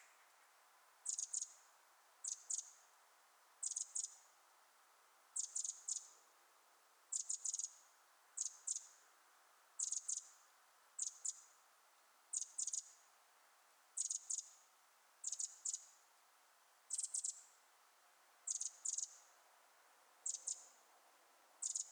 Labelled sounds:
Eurasian Wren (Troglodytes troglodytes)
- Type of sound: call